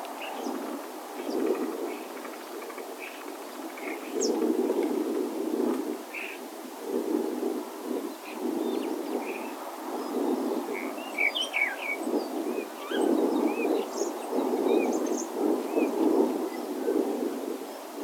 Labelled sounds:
Common Starling (Sturnus vulgaris)